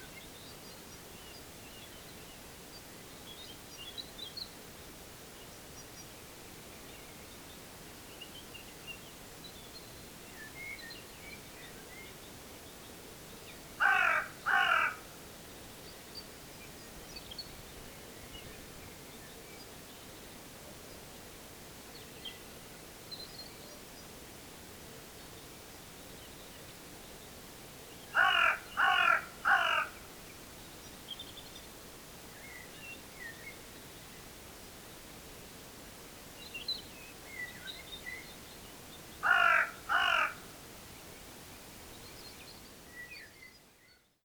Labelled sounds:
Carrion Crow (Corvus corone)
- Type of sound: call